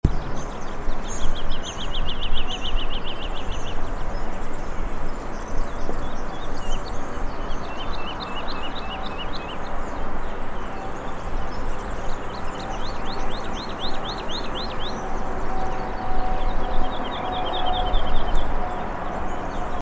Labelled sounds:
Woodlark (Lullula arborea)
- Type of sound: song
- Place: Savigny-lès-Beaune, Côte-d'Or, Bourgogne Franche-Comté, France
- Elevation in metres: 260
- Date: 2017-06-10 07:00
- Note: Vineyards around village. I believe this is a single bird? It sings 4 different series, each in about the same frequency range (2.5-4.5 khz), with about the same speed (~9 notes/second), and a similar number of notes (length of series about 3 seconds). But the note sang in each of the 4 series is very different. The song reminds me of an American Cardinal